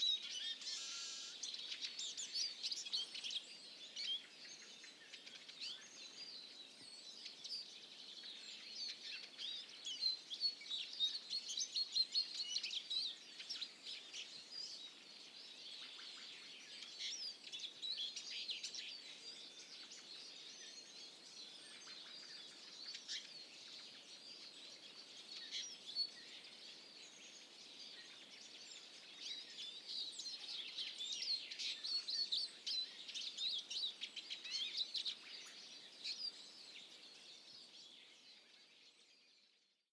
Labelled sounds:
Eurasian Siskin (Spinus spinus)